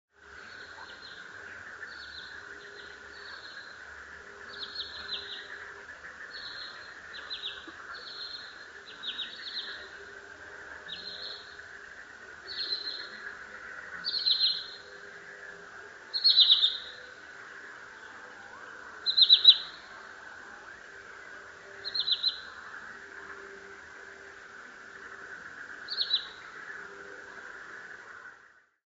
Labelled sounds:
Wood Sandpiper (Tringa glareola)
- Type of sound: flight call
- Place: Wolsier, Brandenburg, Germany
- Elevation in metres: 24
- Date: 2008-04-30 21:00
- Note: Natterjacks in background